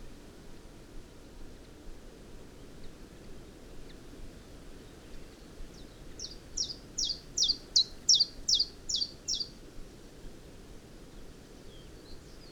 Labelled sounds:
Common Chiffchaff (Phylloscopus collybita)
- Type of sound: song